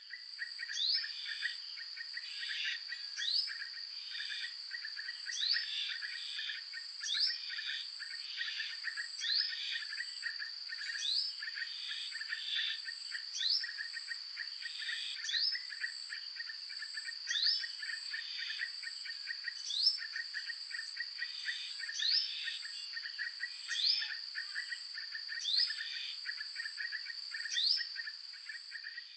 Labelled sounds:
Olive-backed Sunbird (Cinnyris jugularis)
- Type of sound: alarm call
- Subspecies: flammaxillaris
- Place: Ban Namsanam, Khammouane, Laos
- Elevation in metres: 160
- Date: 2020-08-04 08:30
- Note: Calling near a Shikra perched in a tree